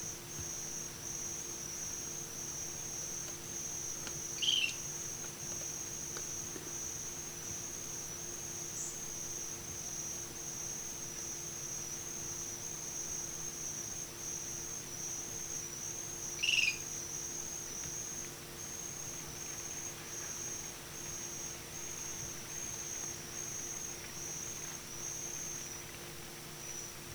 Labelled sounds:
Cinnamon-breasted Tody-Tyrant (Hemitriccus cinnamomeipectus)
- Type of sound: song